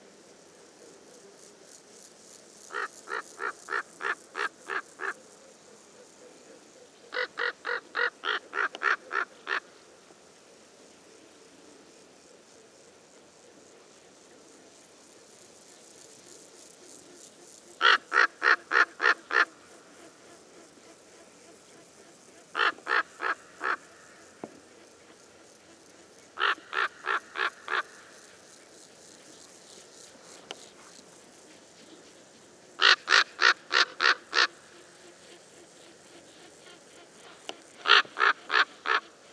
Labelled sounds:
Northern Raven (Corvus corax)
- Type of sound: flight call